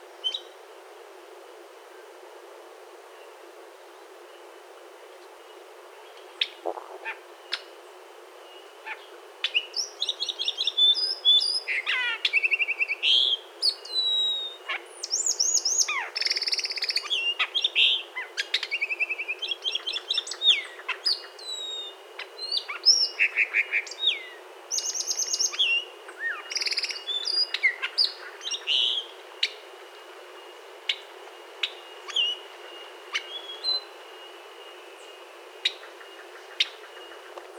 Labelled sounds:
Epaulet Oriole (Icterus cayanensis)
- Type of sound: song
- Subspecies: chrysocephalus
- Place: Sistemas de Trilhas do PPBio, Parque Nacional do Viruá, Caracaraí, Roraima, Brazil
- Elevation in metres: 80
- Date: 2014-03-10 07:30